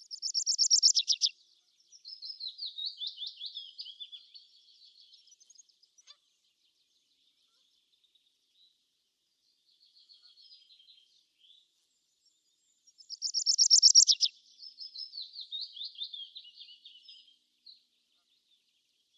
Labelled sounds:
Tree Pipit (Anthus trivialis)